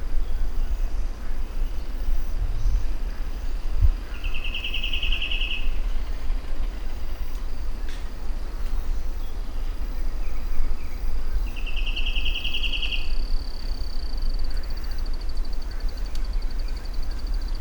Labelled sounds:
Trilling Gnatwren (Ramphocaenus melanurus)
- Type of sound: song